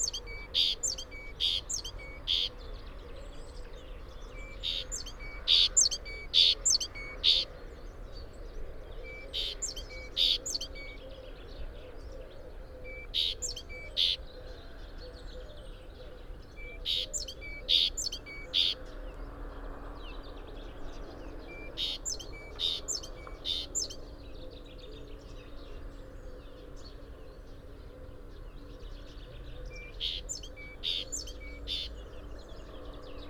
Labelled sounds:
Great Tit (Parus major)
- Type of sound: call